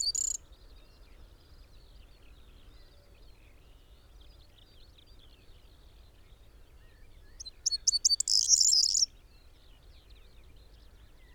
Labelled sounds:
Corn Bunting (Emberiza calandra)
- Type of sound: song